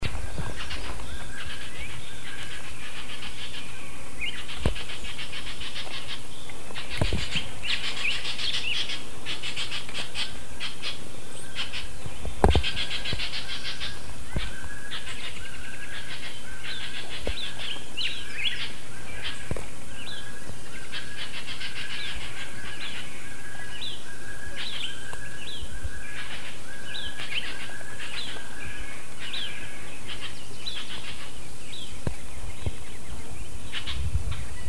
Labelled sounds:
Grey-barred Wren (Campylorhynchus megalopterus)
- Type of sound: call, song
- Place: La Cumbre, Cerro San Felipe, Oaxaca, Mexico
- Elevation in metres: 2740
- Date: 2000-03-17 07:30
- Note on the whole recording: Natural calls and chorus group from semi-humid pine-oak forest